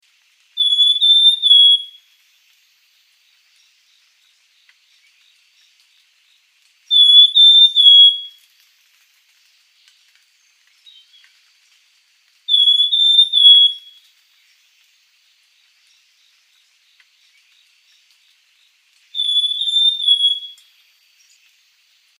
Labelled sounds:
Spot-necked Babbler (Stachyris strialata)
- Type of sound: song
- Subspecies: tonkinensis
- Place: Cuc Phuong National Park, Vietnam
- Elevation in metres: 500
- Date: 2010-03-21